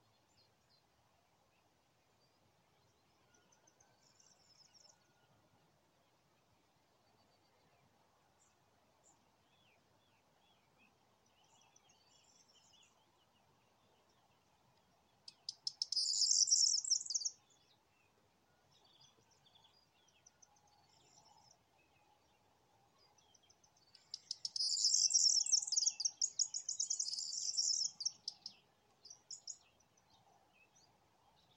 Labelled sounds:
Corn Bunting (Emberiza calandra)
- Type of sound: song